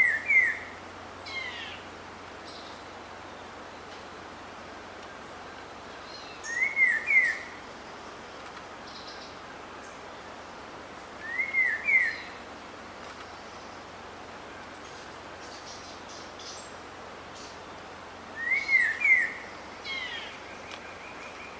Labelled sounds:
Slate-colored Grosbeak (Saltator grossus)
- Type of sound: song